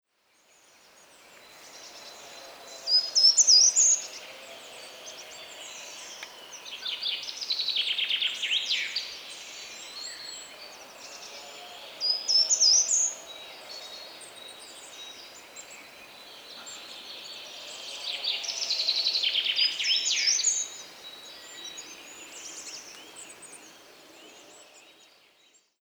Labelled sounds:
Short-toed Treecreeper (Certhia brachydactyla)
- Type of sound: song
- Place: Naturpark Stromberg-Heuchelberg, Baden-Württemberg, Germany
- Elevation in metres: 380
- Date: 2015-03-09
- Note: Morning in deciduous forest